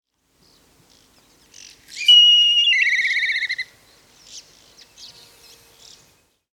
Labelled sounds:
Black Kite (Milvus migrans)
- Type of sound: song
- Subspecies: affinis
- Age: adult
- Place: Nyngan, Bogan Shire Council, New South Wales, Australia
- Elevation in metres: 170
- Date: 2020-09-01 10:30